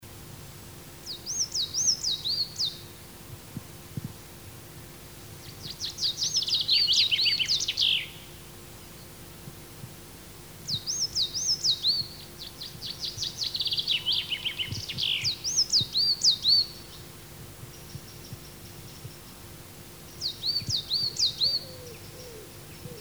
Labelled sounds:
Coal Tit (Periparus ater)
- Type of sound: song
- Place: Samsø, Denmark
- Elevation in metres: 15
- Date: 1983-04-22
- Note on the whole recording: Tape ref. B_632-687